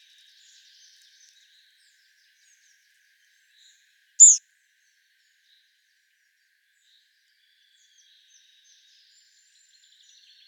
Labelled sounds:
Tree Pipit (Anthus trivialis)
- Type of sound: call